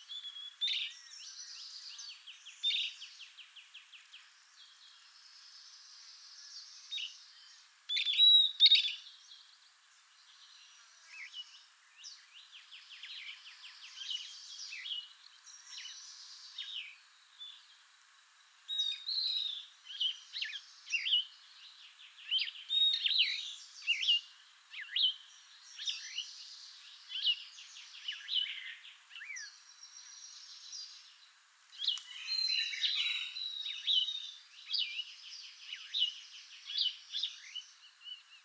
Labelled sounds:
Northern Beardless Tyrannulet (Camptostoma imberbe)